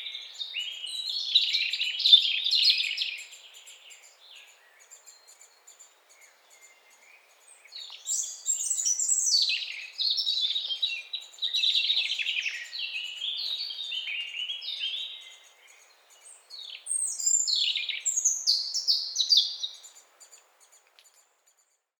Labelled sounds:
European Robin (Erithacus rubecula)
- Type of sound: song